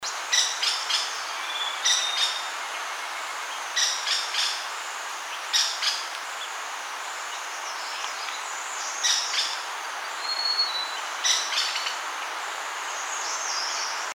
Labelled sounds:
Bay Woodpecker (Blythipicus pyrrhotis)
- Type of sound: call
- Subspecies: annamensis
- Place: east of Ho Tuyen Lam Lake, Dalat Plateau, Lam Ha District, Lâm Đồng, Vietnam
- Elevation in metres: 1500
- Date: 2014-03-10 07:26
- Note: Same bird as on XC200908